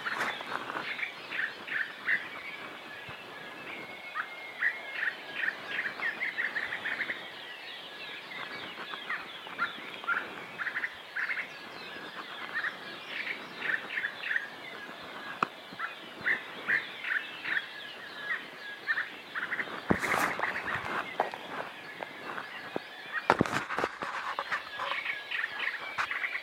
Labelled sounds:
Terrestrial Brownbul (Phyllastrephus terrestris)
- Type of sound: call